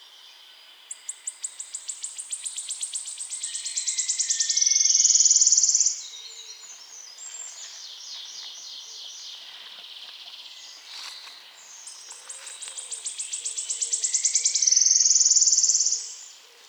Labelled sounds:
Wood Warbler (Phylloscopus sibilatrix)
- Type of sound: song
- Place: Forêt Domaniale des Trois Pignons (near Arbonne-la-Forêt), Seine-et-Marne, Île-de-France, France
- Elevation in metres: 70
- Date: 2019-05-19 07:00